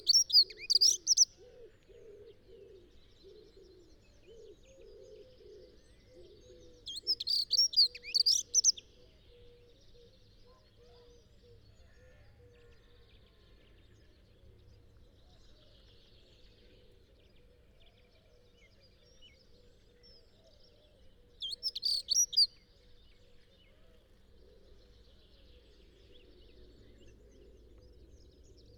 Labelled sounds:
Dunnock (Prunella modularis)
- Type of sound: song